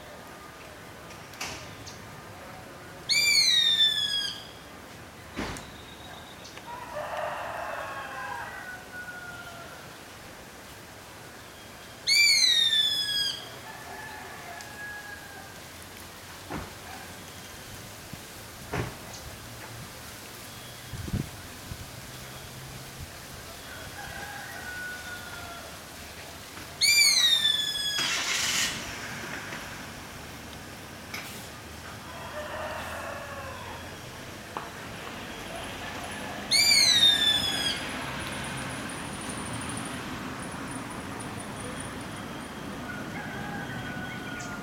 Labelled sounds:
Grey Hawk (Buteo plagiatus)
- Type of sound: call